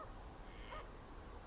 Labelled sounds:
Marsh Owl (Asio capensis)
- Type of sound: song
- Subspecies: tingitanus
- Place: Kénitra, Kénitra, Gharb-Chrarda-Beni Hssen, Morocco
- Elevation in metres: 0
- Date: 2016-03-12 22:00
- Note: poor quality and very short recording